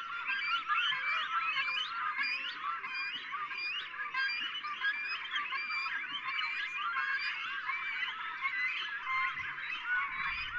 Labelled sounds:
Great Cormorant (Phalacrocorax carbo)